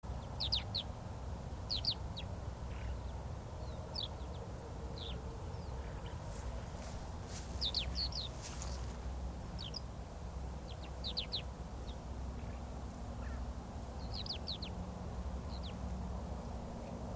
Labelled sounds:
Eurasian Skylark (Alauda arvensis)
- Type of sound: flight call
- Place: Cheboksarskiy rayon, Chuvashia, Russian Federation
- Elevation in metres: 130
- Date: 2013-09-08 09:00